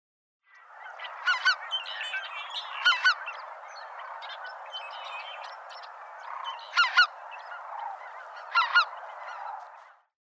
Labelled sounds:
Greater White-fronted Goose (Anser albifrons)
- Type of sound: flight call
- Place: Cosumnes River Preserve, south of Sacramento, California, United States
- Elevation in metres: 10
- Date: 2013-02-06 14:33
- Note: a bird flying over wetlands where they winter